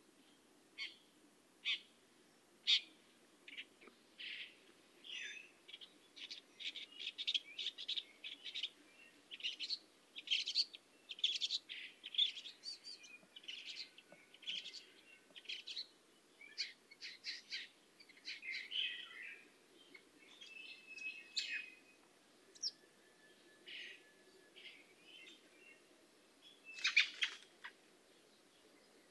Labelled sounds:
Brown Shrike (Lanius cristatus)